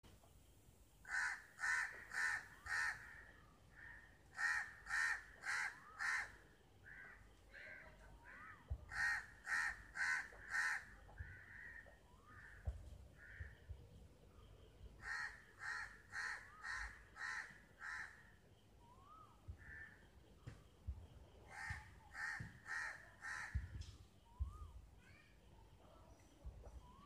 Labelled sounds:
House Crow (Corvus splendens)
- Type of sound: song
- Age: adult
- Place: Thrikaripur, Kannur, Kerala, India
- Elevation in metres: 10
- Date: 2020-04-29 08:30